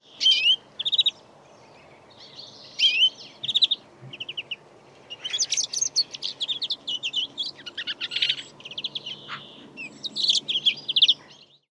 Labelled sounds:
European Greenfinch (Chloris chloris)
- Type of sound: song
- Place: Umeå stad, Västerbottens län, Sweden
- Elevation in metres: 10
- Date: 2021-01-28 10:00